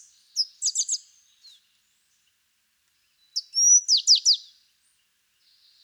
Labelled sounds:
Rufous-capped Brushfinch (Atlapetes pileatus)
- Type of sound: begging call, song
- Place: Santa Catarina Ixtepeji, Oaxaca, Mexico
- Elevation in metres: 2100
- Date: 2021-07-18 09:00